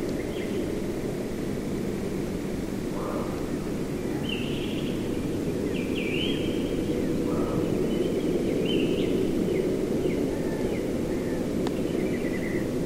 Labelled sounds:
Ural Owl (Strix uralensis)